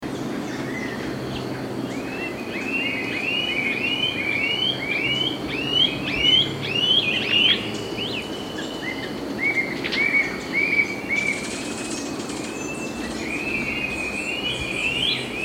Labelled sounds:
Grey Antwren (Myrmotherula menetriesii)
- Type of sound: song
- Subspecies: omissa
- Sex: male
- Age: adult
- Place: Parauapebas, Para, Brazil
- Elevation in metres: 440
- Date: 2020-10-09 06:30